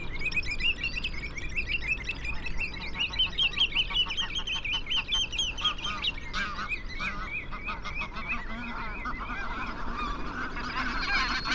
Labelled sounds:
Greylag Goose (Anser anser)
- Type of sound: call
- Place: Dervaig, Argyll and Bute, United Kingdom
- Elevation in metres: 0
- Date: 2008-04-25 06:40